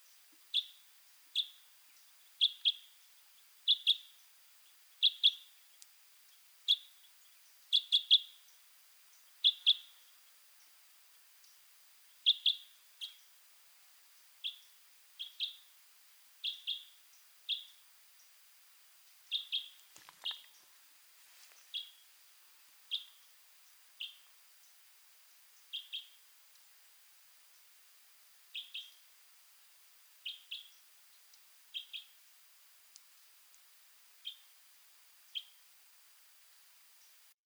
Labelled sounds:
Red Crossbill (Loxia curvirostra)
- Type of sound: flight call